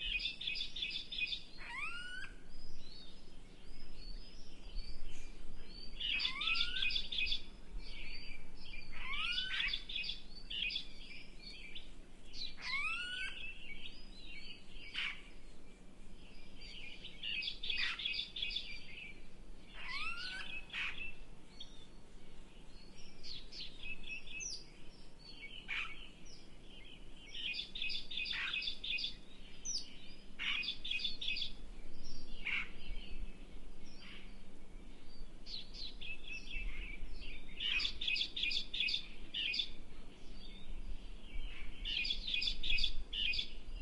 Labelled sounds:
Smooth-billed Ani (Crotophaga ani)
- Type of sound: call